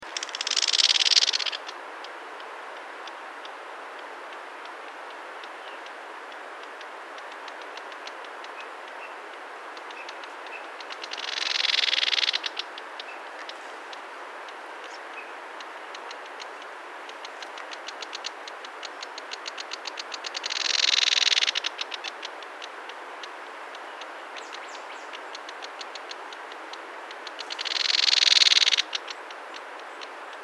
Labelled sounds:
Striated Earthcreeper (Geocerthia serrana)
- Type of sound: call, song
- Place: Abra Portuchuelo, Ancash, Peru
- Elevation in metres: 4200
- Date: 2010-01-23 13:00